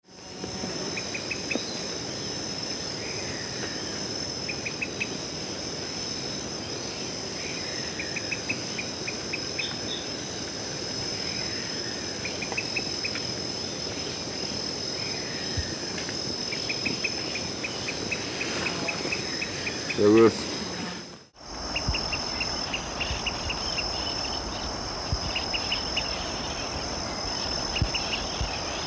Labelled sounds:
Olive-sided Flycatcher (Contopus cooperi)
- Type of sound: call
- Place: Morona-Santiago: e-slope Cord. de Cutucú: Uuntsuants, Ecuador
- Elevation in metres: 560
- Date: 2002-01-17 06:35